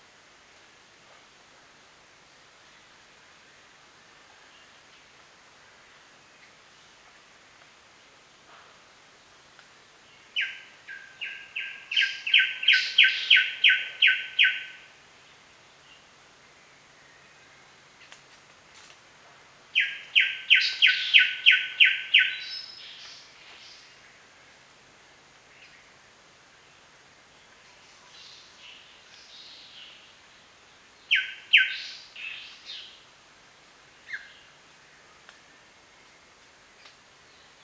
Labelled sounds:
Pin-striped Tit-Babbler (Mixornis gularis)